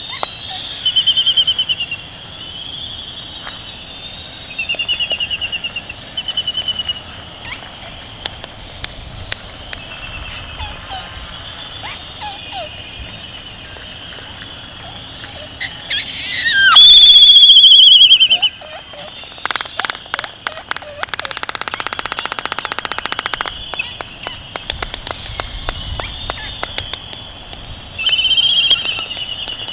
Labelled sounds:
Laysan Albatross (Phoebastria immutabilis)